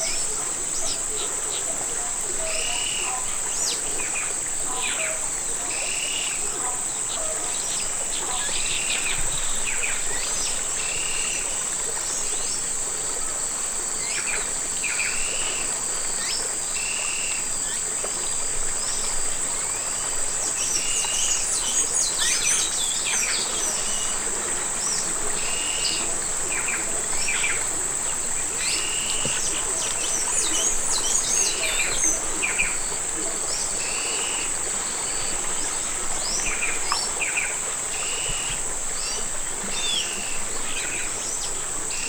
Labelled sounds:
Yellow Tyrannulet (Capsiempis flaveola)
- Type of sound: call